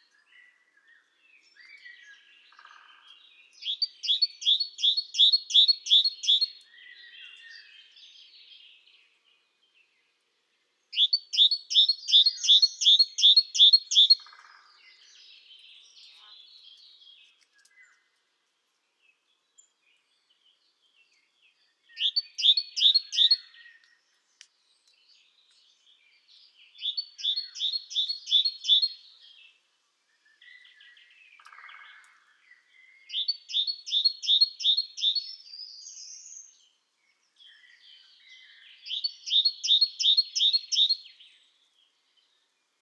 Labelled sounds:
Great Tit (Parus major)
- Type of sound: song